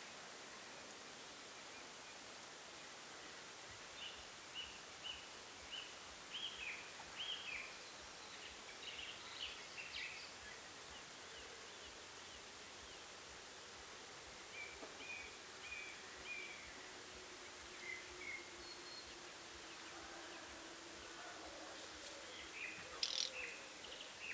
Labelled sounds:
Marsh Warbler (Acrocephalus palustris)
- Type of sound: "tek" call, alarm call, call, rattle
- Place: Gif-sur-Yvette, Essonne, Île-de-France, France
- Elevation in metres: 70
- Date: 2020-06-21 20:00
- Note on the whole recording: Sound trap, close to the nest